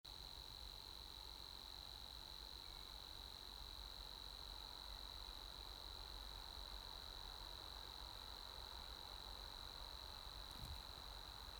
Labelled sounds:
Savi's Warbler (Locustella luscinioides)
- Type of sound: song
- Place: Byringe, Strängnäs Municipality, Södermanlands län, Sweden
- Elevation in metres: 40
- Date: 2020-06-18 22:00